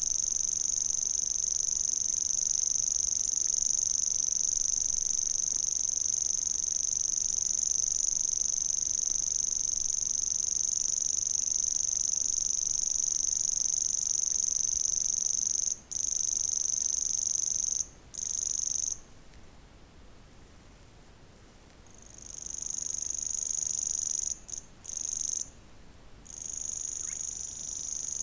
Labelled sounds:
Common Grasshopper Warbler (Locustella naevia)
- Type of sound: song